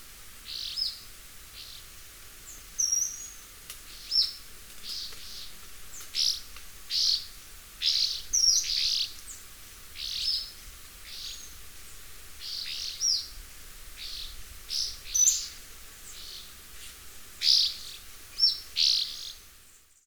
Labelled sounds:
Southern Rough-winged Swallow (Stelgidopteryx ruficollis)
- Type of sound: flight call